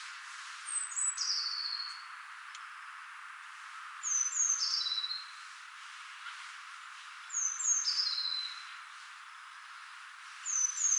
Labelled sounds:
Eurasian Blue Tit (Cyanistes caeruleus)
- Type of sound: song